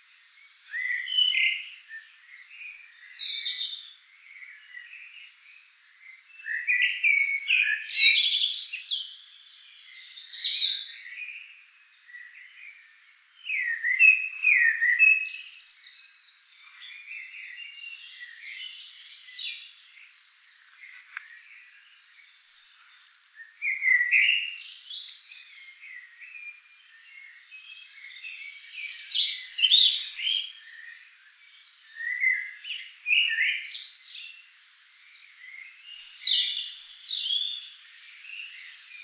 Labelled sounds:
Common Redstart (Phoenicurus phoenicurus)